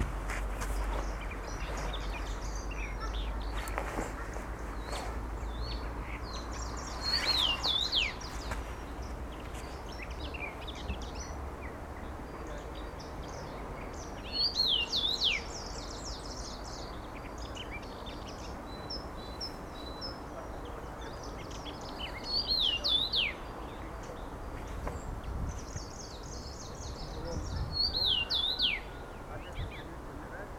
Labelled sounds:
Common Rosefinch (Carpodacus erythrinus)
- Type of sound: song